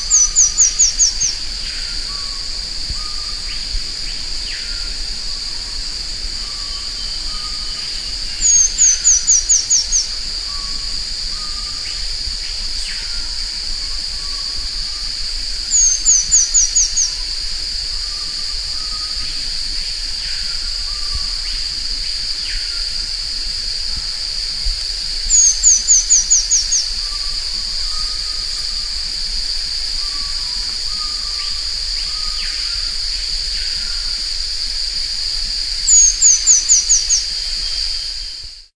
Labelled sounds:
White-eyed Stipplethroat (Epinecrophylla leucophthalma)
- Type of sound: song?